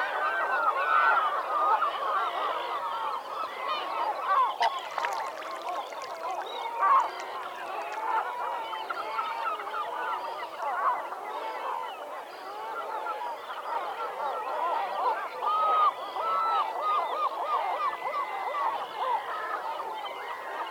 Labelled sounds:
Vega Gull (Larus vegae)
- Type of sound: call